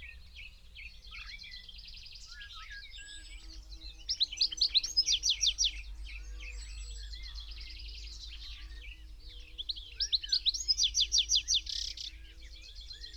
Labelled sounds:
European Goldfinch (Carduelis carduelis)
- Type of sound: song